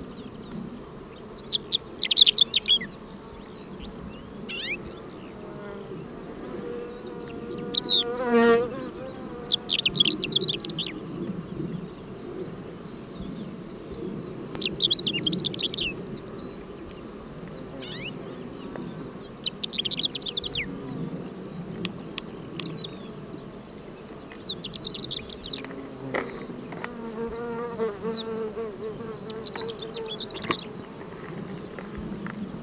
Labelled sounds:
Greater Short-toed Lark (Calandrella brachydactyla)
- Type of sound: song